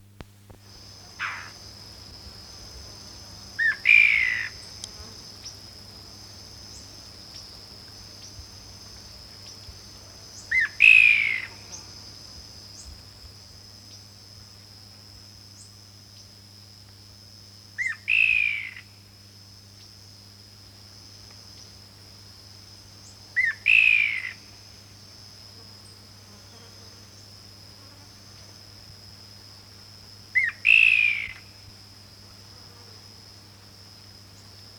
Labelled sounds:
Blackish Antbird (Cercomacroides nigrescens)
- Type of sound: song
- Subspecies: fuscicauda
- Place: Cocha Cashu Biological Station, Peru
- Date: 2001-12-01
- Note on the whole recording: Response to playback. Bird approached on playback. calls after playback, fuscicauda. Habitat: Evergreen lowland forest, Terra firme forest. Ref: CR02B700